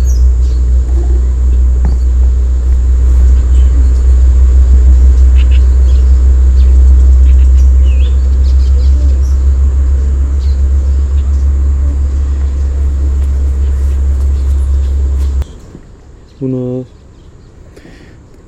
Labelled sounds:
House Wren (Troglodytes aedon)
- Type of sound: song